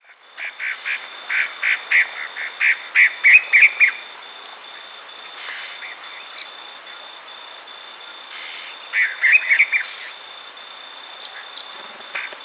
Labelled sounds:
Flavescent Bulbul (Pycnonotus flavescens)
- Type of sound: song
- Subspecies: vividus
- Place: Phu Chi Dao, Wiang Kaen District, Chiang Rai, Thailand
- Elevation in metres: 1640
- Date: 2023-01-09 16:18